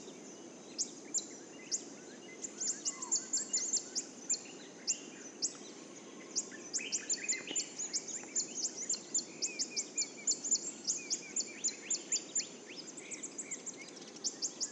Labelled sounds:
Van Hasselt's Sunbird (Leptocoma brasiliana)
- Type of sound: song